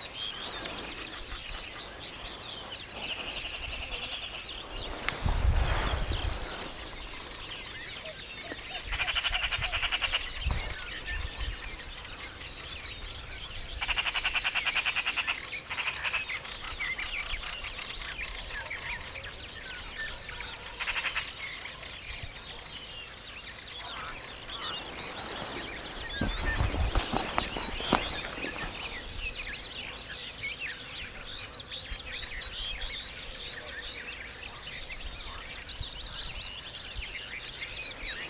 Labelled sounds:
Yellowhammer (Emberiza citrinella)
- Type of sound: song